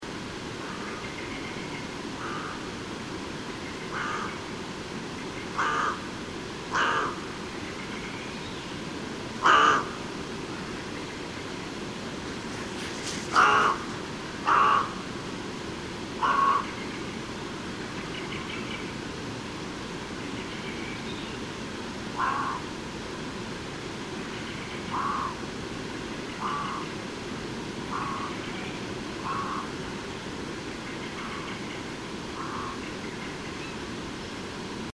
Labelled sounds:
Rook (Corvus frugilegus)
- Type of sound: flight call
- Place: Great Britain (near Hexham), Northumberland, England, United Kingdom
- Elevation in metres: 150
- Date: 2022-02-26 01:00
- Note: Nocmig recording from garden. Telinga Stereo mic Mk3. Zoom f4. Audition. 500 Hz hpf. Normalise -6 dB. Light winds from SW. One hour before sunrise. Not certain of ID - I think Rook, but maybe Carrion Crow? or something else?